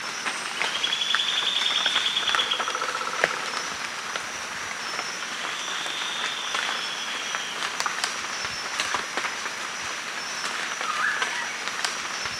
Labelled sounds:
Waved Woodpecker (Celeus undatus)
- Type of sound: call
- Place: km 88 area, Bolivar, Venezuela
- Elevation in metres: 100
- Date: 2002-07-25 06:30
- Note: ID certainty 100%. (Archiv. tape 152 side A track 36 seq. A)